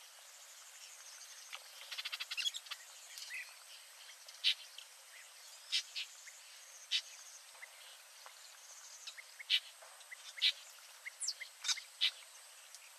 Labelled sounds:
Black-headed Weaver (Ploceus melanocephalus)